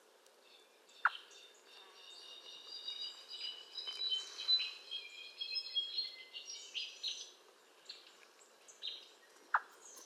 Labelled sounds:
Mountain Trogon (Trogon mexicanus)
- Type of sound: call
- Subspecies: clarus
- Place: Reserva de la Chara Pinta (Tufted Jay Preserve), Sinaloa, Mexico
- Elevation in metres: 2100
- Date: 2019-04-21 09:06
- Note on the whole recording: male 10-15 m up inside the forest, giving chucks and a few chortles, calls coming with a tail flip each time